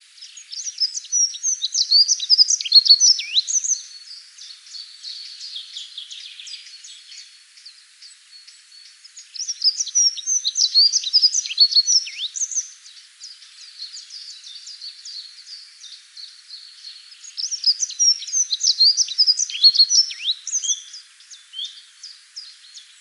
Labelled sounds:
Dunnock (Prunella modularis)
- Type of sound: song
- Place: Siebentischwald, Augsburg, Bavarian Swabia, Bavaria, Germany
- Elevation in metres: 500
- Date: 2011-04-16